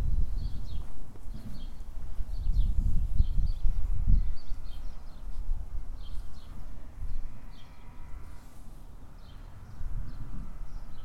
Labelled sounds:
House Sparrow (Passer domesticus)
- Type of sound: call